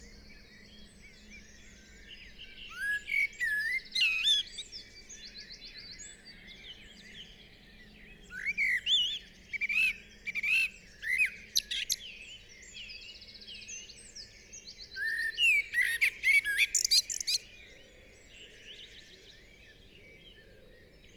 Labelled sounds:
Common Blackbird (Turdus merula)
- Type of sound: song
- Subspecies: merula
- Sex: male
- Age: adult
- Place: Ryedale District (near Helperthorpe), North Yorkshire, England, United Kingdom
- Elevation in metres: 80
- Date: 2020-05-07 04:40
- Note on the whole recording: Blackbird song ... dpa 4060s in parabolic on tripod to MixPre3 ... not edited ... background noise